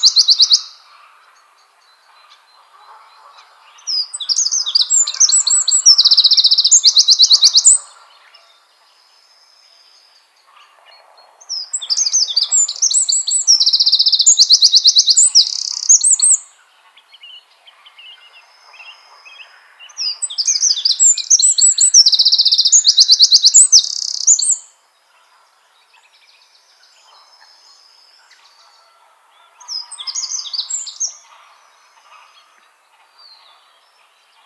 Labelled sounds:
Eurasian Wren (Troglodytes troglodytes)
- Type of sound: song